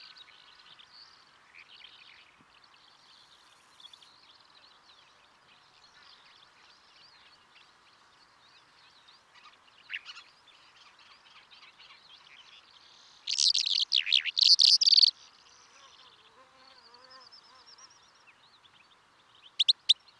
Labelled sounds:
Calandra Lark (Melanocorypha calandra)
- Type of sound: song